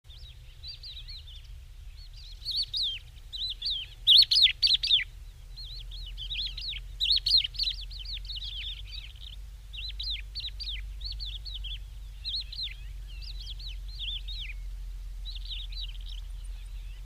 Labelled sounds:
Crested Lark (Galerida cristata)
- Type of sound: call, flight call
- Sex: female, male
- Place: el planerón, belchite, zaragoza, aragón, Spain
- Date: 2017-04-25
- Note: Pareja en su zona de nidificación. Grabado en una zona de estepa llana con hierba y matorral ralos donde existe una gran concentración de aláudidos